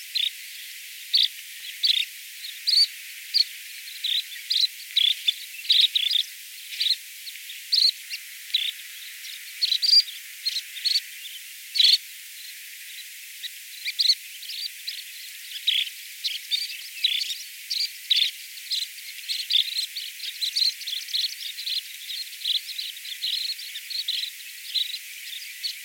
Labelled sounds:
Curlew Sandpiper (Calidris ferruginea)
- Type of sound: call, flight call
- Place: Morondava, Morondava, Toliara, Madagascar
- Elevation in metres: 0
- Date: 2015-11-22 06:30